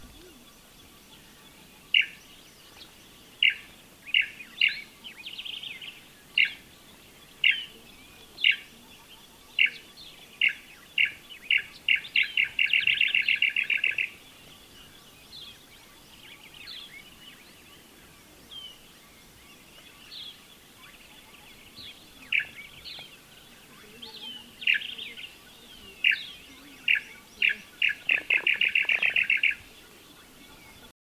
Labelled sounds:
Little Rush Warbler (Bradypterus baboecala)
- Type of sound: song
- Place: Grahamstown (near Alicedale), Western District, Eastern Cape, South Africa
- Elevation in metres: 340
- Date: 2014-11-02 09:00
- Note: Bird seen in a reed bed surrounded by thick bush